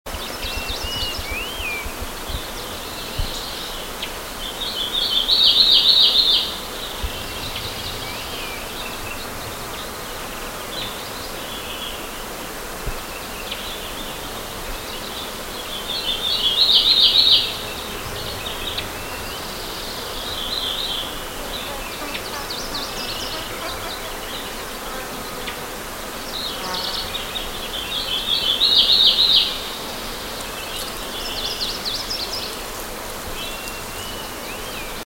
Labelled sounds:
Greater Pewee (Contopus pertinax)
- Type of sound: call, song
- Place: Pinal Peak, Gila County, Arizona, United States
- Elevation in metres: 1600
- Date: 2014-05-31 09:02